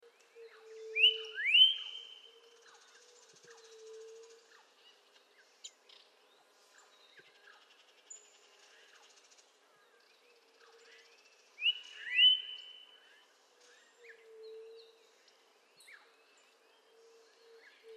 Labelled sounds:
Cinnamon-bellied Saltator (Saltator grandis)
- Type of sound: song
- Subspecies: vigorsii
- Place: Panuco Road, Sinaloa, Mexico
- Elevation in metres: 600
- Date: 2019-04-22 06:43